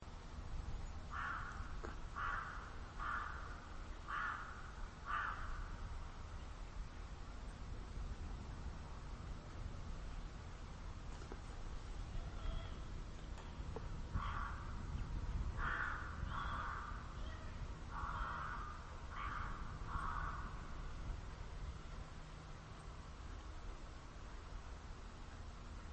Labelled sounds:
Rook (Corvus frugilegus)
- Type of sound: call
- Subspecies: frugilegus
- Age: adult
- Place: Gmina Kęty (near Kęty), Powiat oświęcimski, Małopolskie, Poland
- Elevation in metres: 280
- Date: 2022-02-16 8:15
- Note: recording made from my flat balcony